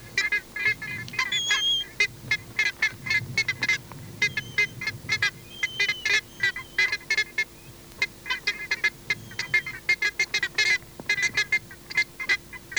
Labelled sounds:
Black-faced Ibis (Theristicus melanopis)
- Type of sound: flight call